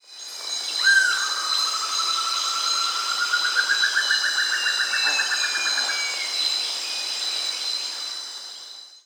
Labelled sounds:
Banded Broadbill (Eurylaimus javanicus)
- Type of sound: song
- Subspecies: pallidus
- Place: Mersing (near Jementah), Johor, Malaysia
- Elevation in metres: 50
- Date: 2022-07-31 07:00